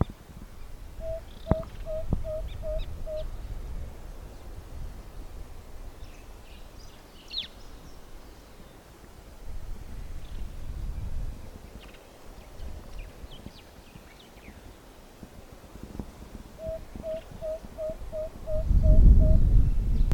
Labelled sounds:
Acacia Pied Barbet (Tricholaema leucomelas)
- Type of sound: call